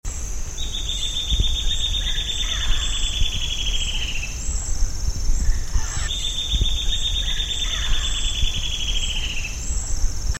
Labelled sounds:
White-browed Antbird (Myrmoborus leucophrys)
- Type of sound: song
- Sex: male
- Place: Careiro, Amazonas, Brazil
- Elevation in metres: 20
- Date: 2010-06-06 08:30